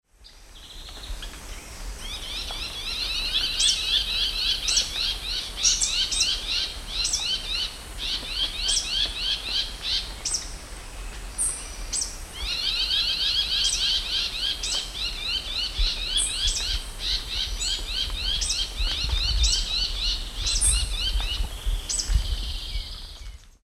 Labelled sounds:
Tawny-crowned Greenlet (Tunchiornis ochraceiceps)
- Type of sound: call
- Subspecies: bulunensis
- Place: Esmeraldas: Playa de Oro, village and vicinity, Río Santiago, Ecuador
- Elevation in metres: 150
- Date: 1998-01-14